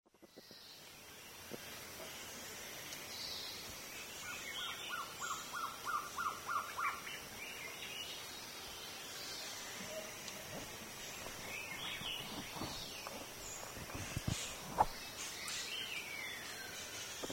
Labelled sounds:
Gartered Trogon (Trogon caligatus)
- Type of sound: song
- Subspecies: sallaei
- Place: Los Tarrales, Guatemala
- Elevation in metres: 800
- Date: 2011-04-18 10:00
- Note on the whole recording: Moist evergreen forest